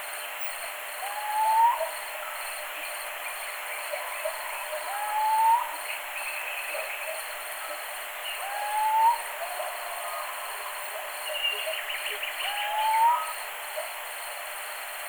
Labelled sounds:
Little Owl (Athene noctua)